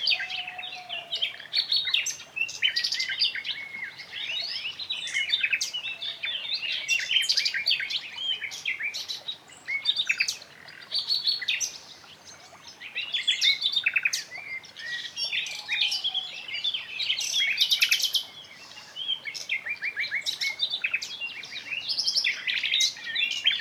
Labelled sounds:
Common Nightingale (Luscinia megarhynchos)
- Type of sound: song